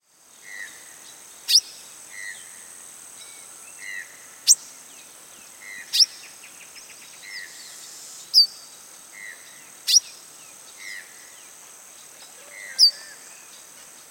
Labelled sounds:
Red-breasted Blackbird (Leistes militaris)
- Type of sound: call
- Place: Montsinéry-Tonnegrande, Rivière des Cascades, French Guiana
- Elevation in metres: 10
- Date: 2019-08-27 17:30